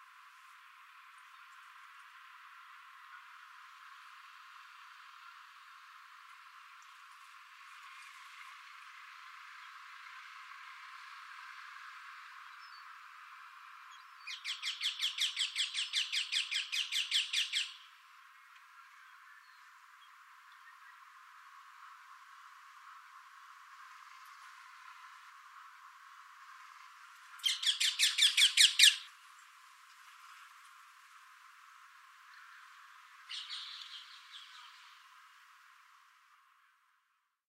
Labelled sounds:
Rose-ringed Parakeet (Psittacula krameri)
- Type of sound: call